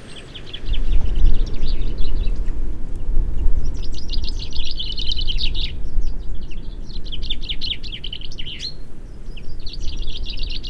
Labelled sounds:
Common Chaffinch (Fringilla coelebs)